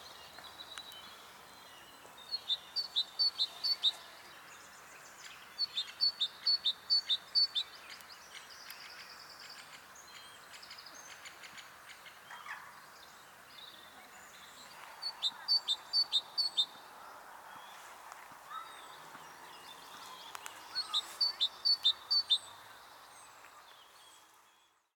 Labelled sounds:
Great Tit (Parus major)
- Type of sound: song